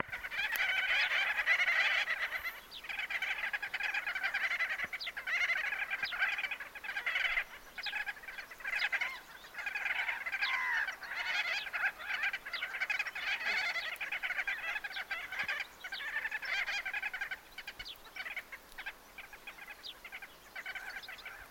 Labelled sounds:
Gull-billed Tern (Gelochelidon nilotica)
- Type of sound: call
- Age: adult
- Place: Campillos (Laguna Salada), Spain
- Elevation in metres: 460
- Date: 2020-06-03 10:00
- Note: Grupo